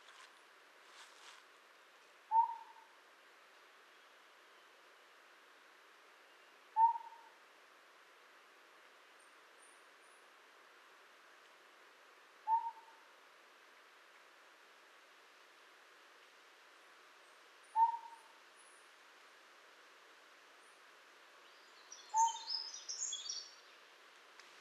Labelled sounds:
Rufous-browed Wren (Troglodytes rufociliatus)
- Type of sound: song